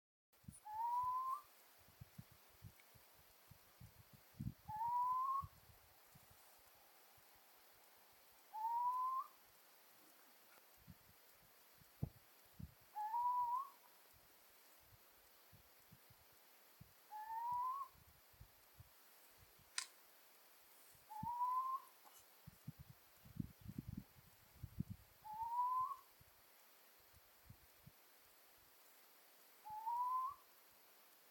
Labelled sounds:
Little Owl (Athene noctua)
- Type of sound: song
- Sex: male
- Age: adult
- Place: Potsdam-Mittelmark (near Brück), Brandenburg, Germany
- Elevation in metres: 40
- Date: 2023-02-04 18:30
- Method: in the hand
- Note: Highpass filter, amplified